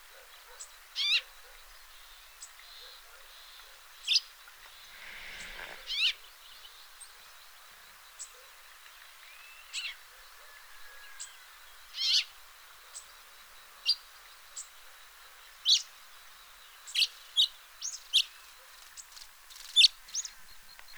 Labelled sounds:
House Finch (Haemorhous mexicanus)
- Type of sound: song
- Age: adult
- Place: Los Ocotes, Temascaltepec de González, State of Mexico, Mexico
- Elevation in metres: 2600
- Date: 2013-07-29 14:30